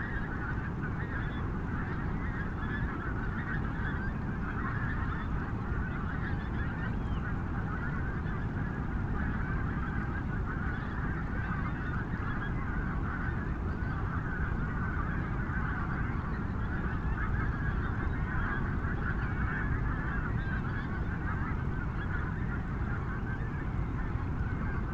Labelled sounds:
Pink-footed Goose (Anser brachyrhynchus)